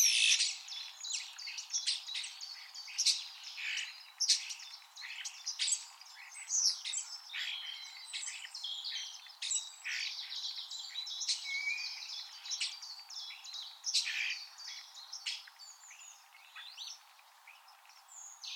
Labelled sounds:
Common Starling (Sturnus vulgaris)